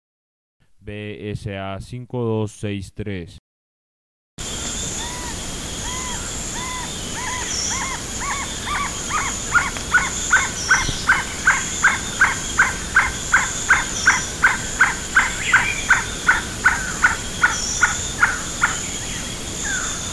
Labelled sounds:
Russet-throated Puffbird (Hypnelus ruficollis)